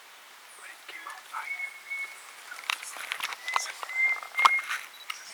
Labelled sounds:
White-bellied Antpitta (Grallaria hypoleuca)
- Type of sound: call, song
- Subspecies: castanea
- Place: Ecuador Cabañas San Isidro, Cosanga, Napo, Ecuador
- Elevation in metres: 2100
- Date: 2012-04-04 06:35